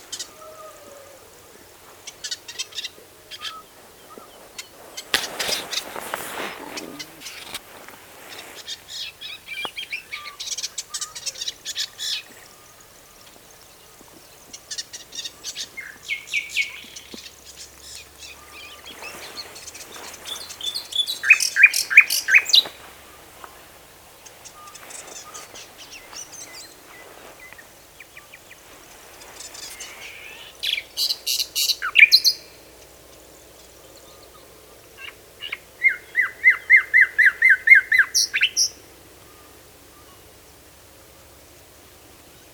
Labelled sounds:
Common Nightingale (Luscinia megarhynchos)
- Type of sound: song